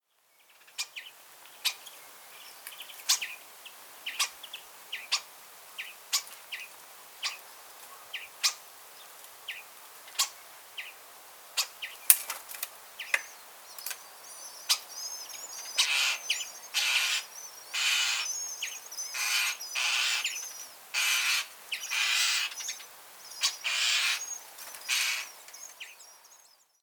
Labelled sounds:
Common Starling (Sturnus vulgaris)
- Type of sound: alarm call
- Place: Træna, Nordland, Norway
- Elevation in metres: 0
- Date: 2015-05-21 12:00
- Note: adult alarming near nest